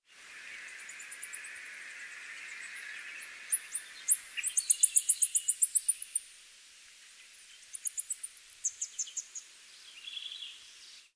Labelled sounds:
Mountain Velvetbreast (Lafresnaya lafresnayi)
- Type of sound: call
- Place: Apaya-Andamarca road, Junín, Peru
- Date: 2008-08-06 06:45
- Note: ID certainty 100%. (Archiv. tape 538 side A track 5 seq. A)